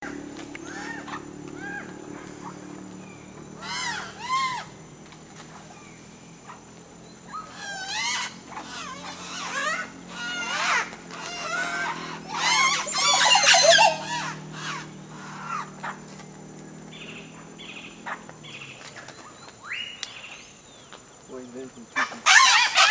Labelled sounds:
Montezuma Oropendola (Psarocolius montezuma)
- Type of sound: call
- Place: Amatique Bay Resort & Marina, Izabal, Guatemala
- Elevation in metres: 10
- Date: 2015-05-17 08:30